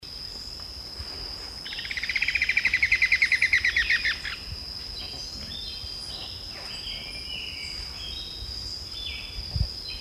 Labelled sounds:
Plain-brown Woodcreeper (Dendrocincla fuliginosa)
- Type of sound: song
- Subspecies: lafresnayei
- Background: Xiphocolaptes promeropirhynchus (song), Turdus flavipes (song)
- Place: Magdalena: San Lorenzo ridge, Sierra Nevada de Santa Marta, Colombia
- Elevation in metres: 1775
- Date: 2007-02-11 18:15
- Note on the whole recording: First 33 s natural, rest after playback. Humid forest. Krabbe (2008) cut 4. Tape reference: A 618-630